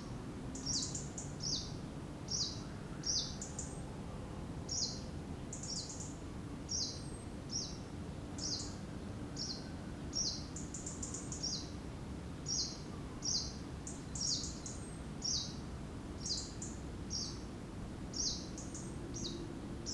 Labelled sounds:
Greenish Warbler (Phylloscopus trochiloides)
- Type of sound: call